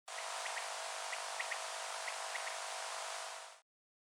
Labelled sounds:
Common Quail (Coturnix coturnix)
- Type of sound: call, flight call, nocturnal flight call
- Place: Voorschoten, Voorschoten, Zuid-Holland, Netherlands
- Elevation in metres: 0
- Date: 2020-06-20 3:15